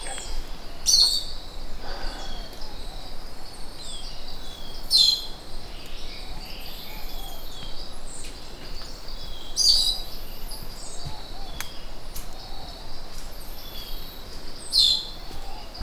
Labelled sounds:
Andean Slaty Thrush (Turdus nigriceps)
- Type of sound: call
- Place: Huicungo, Mariscal Cáceres Province, San Martin, Peru
- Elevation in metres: 2000
- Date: 2016-10-13 08:30